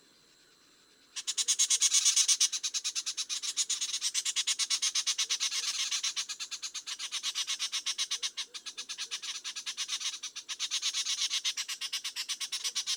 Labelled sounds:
Veracruz Wren (Campylorhynchus rufinucha)
- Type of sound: call